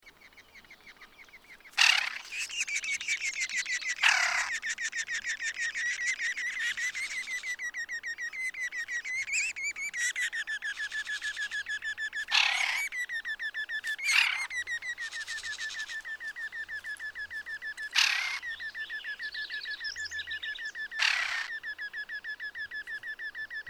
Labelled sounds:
Williamson's Sapsucker (Sphyrapicus thyroideus)
- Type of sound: begging call, call
- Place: Upper Bighorn Creek, Conejos Co., Colorado, United States
- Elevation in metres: 2730
- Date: 2012-06-27 08:30
- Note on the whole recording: 'churr' calls from a male bird in mild alarm at my presence, and begging calls form unseen nestlings in a nest located in a half dead aspen, in the middle of mixed Ponderosa Pine and Douglas Fir forest